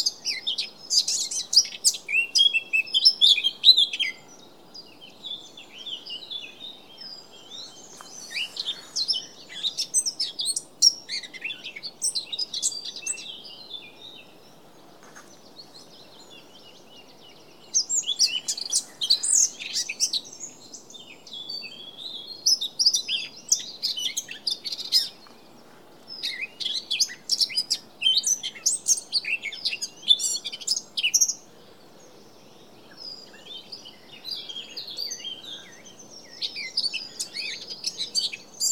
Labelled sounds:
Eurasian Blackcap (Sylvia atricapilla)
- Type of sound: song